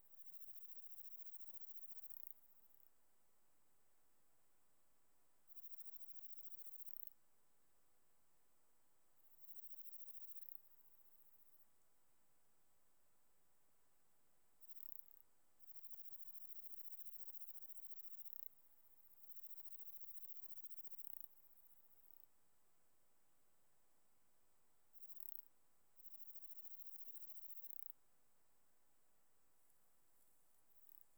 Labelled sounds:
Platycleis affinis
- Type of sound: calling song
- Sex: male
- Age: adult
- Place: (Castilla y León: Avila) 1 km SE of Navalsauz along brook 15 july 2019 loc 1, Spain
- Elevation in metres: 1265
- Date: 2019-07-15 12:18